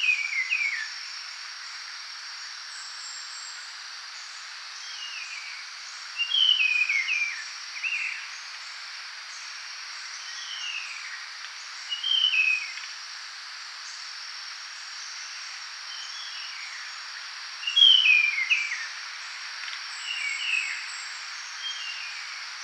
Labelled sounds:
Mangrove Blue Flycatcher (Cyornis rufigastra)